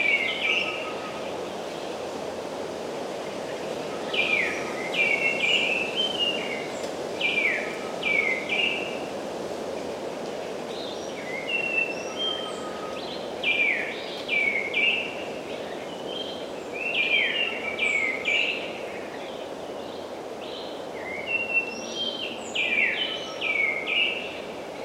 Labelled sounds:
African Emerald Cuckoo (Chrysococcyx cupreus)
- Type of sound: song